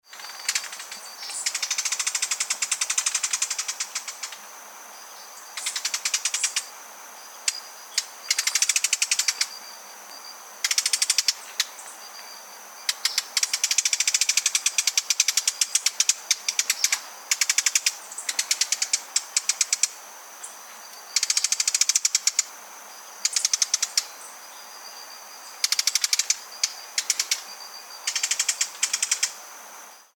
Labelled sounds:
Grey-breasted Wood Wren (Henicorhina leucophrys)
- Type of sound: alarm call, call
- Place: Reserva Las Tangaras, Mindo, Pichincha, Ecuador
- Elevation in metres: 1400
- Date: 2013-12-10 16:40
- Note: Two individuals. Habitat: primary forest